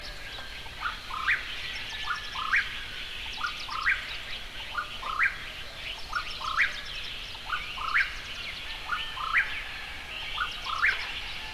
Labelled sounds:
Mexican Whip-poor-will (Antrostomus arizonae)
- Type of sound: song
- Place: Cola de Caballo area, Nuevo Leon, Mexico
- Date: 2000-05-29 06:30
- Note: ID certainty 100%. (Archiv. tape 101 side A track 3 seq. A)